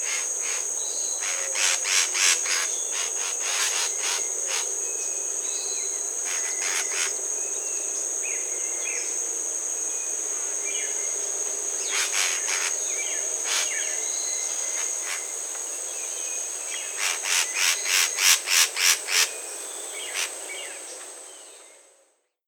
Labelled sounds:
Red-throated Ant Tanager (Habia fuscicauda)
- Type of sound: call
- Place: Old Gamboa Road, Panama Province, Panama
- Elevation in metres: 90
- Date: 2019-01-24 16:30